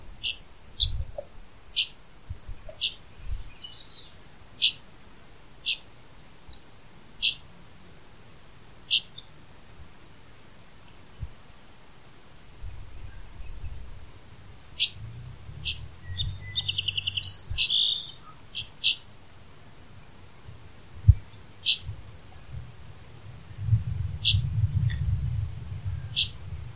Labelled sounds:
Common Yellowthroat (Geothlypis trichas)
- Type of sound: call
- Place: Trout Lake, Klickitat County, Washington, United States
- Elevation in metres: 600
- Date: 2018-06-20 15:00